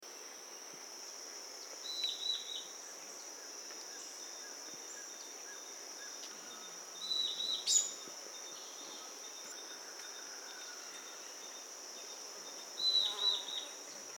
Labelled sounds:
Euler's Flycatcher (Lathrotriccus euleri)
- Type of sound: song
- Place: Ridge about 40-50km from Atalaya by road., Peru
- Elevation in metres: 1100
- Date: 2013-09-26 09:38